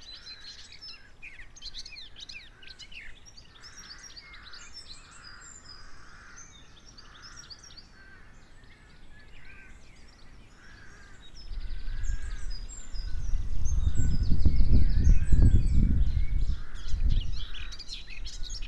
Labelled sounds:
Garden Warbler (Sylvia borin)
- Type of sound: song